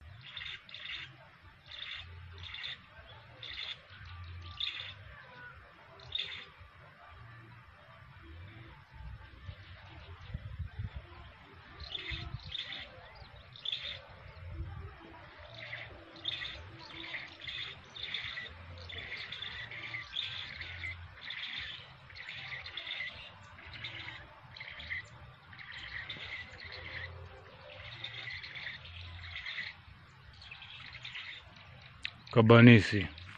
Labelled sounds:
Long-tailed Fiscal (Lanius cabanisi)
- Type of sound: call
- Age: adult
- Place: Mandegee farm, oloitoktok, Kenya
- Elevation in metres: 1500
- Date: 2020-11-08 9:25
- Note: two birds talking to each other